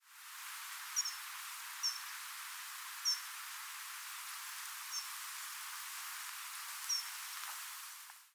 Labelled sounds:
Dunnock (Prunella modularis)
- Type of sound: call
- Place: Ventotene, Provincia di Latina, Lazio, Italy
- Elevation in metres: 40
- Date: 2021-10-30 07:43